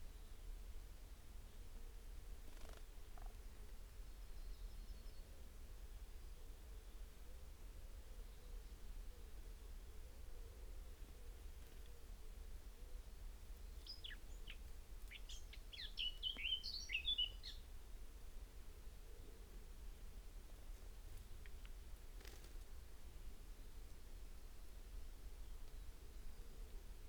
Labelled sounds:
Eurasian Blackcap (Sylvia atricapilla)
- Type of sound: song